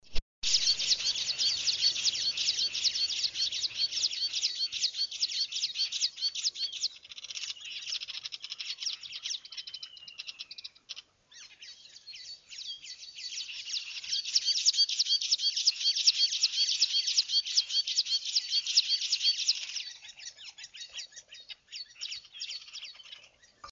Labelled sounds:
Village Weaver (Ploceus cucullatus)
- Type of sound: song
- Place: South Luangwa National Park Home, Zambia
- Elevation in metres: 510
- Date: 2006-01-21 06:00
- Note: Male birds displaying to females